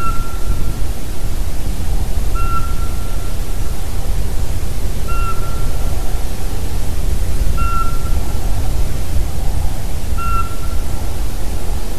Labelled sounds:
Eurasian Pygmy Owl (Glaucidium passerinum)